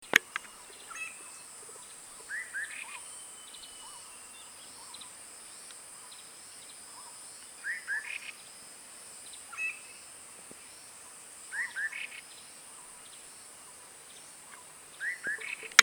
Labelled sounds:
White-browed Scimitar Babbler (Pomatorhinus schisticeps)
- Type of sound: song
- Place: Mon Pin, Amphoe Fang, Chang Wat Chiang Mai, Thailand
- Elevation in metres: 1600
- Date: 2016-03-26 15:00